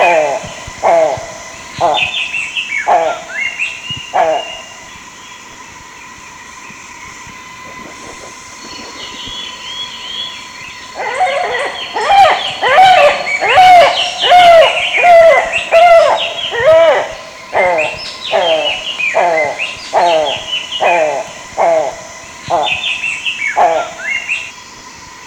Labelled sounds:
Rufous Hornbill (Buceros hydrocorax)
- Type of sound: call